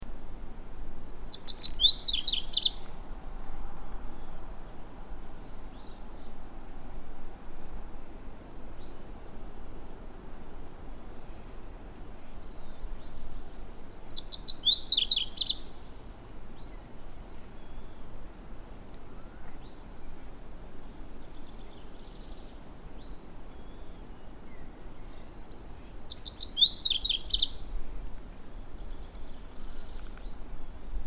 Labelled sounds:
Lazuli Bunting (Passerina amoena)
- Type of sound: song
- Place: Spring Brook Trail, El Dorado Spgs, Boulder County, Colorado, United States
- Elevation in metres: 1800
- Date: 2014-06-12 07:25
- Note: Natural song by bird singing from mid-sized shrubs and small trees along main trail